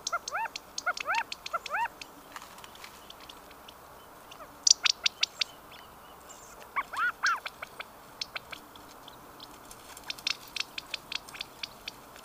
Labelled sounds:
California Quail (Callipepla californica)